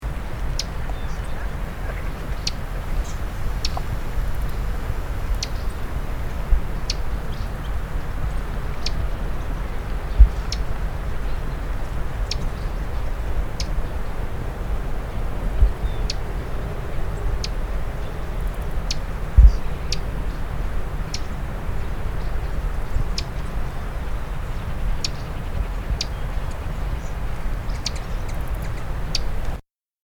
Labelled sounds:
Lincoln's Sparrow (Melospiza lincolnii)
- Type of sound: call
- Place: Am Mexico Oaxaca, El Yagul Ruins
- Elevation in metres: 1600
- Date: 2010-11-13 10:30